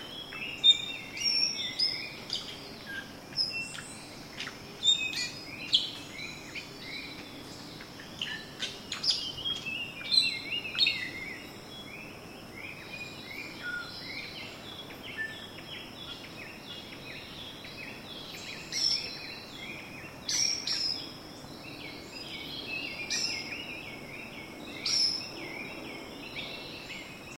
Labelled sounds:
Coleto (Sarcops calvus)
- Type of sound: song